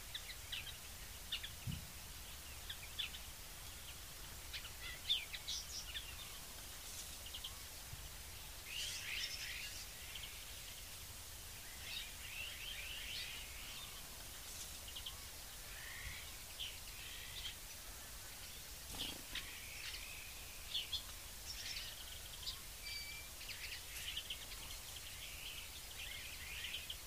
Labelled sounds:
Common Linnet (Linaria cannabina)